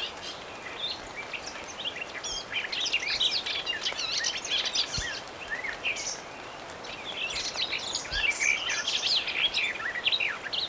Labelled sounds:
Garden Warbler (Sylvia borin)
- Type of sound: song